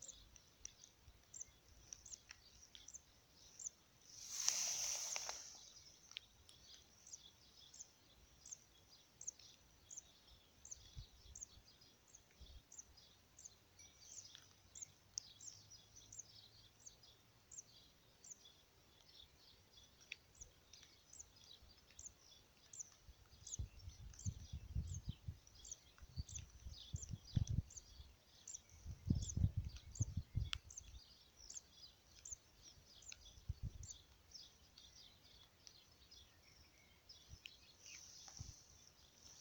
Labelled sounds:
Zitting Cisticola (Cisticola juncidis)
- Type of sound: song